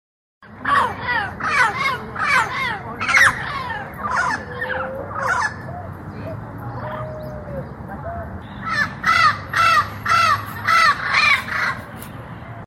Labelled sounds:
Turquoise-fronted Amazon (Amazona aestiva)
- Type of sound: call
- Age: adult
- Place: Lagos De Regatas De Palermo (near Buenos Aires), Comuna 14, Buenos Aires, Argentina
- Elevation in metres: 0
- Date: 2022-05-08 09:30